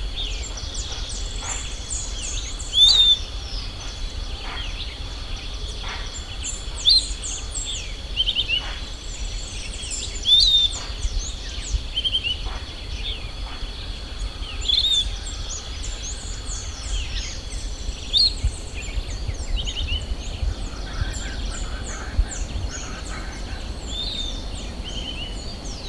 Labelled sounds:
Piratic Flycatcher (Legatus leucophaius)
- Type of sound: song